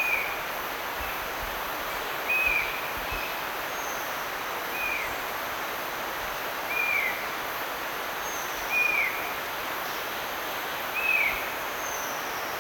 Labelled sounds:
White-chested Alethe (Chamaetylas fuelleborni)
- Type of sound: call